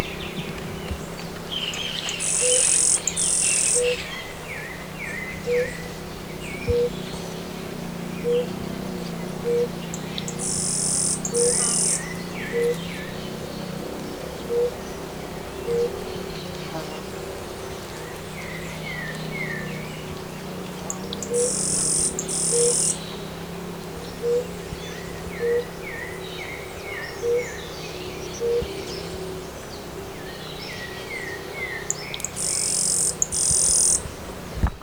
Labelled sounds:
Yellow-browed Sparrow (Ammodramus aurifrons)
- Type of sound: song
- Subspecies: aurifrons
- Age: adult
- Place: Quebrada Mishquiyacu, Moyobamba, San Martin, Peru
- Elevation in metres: 1100
- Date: 2022-11-13 06:30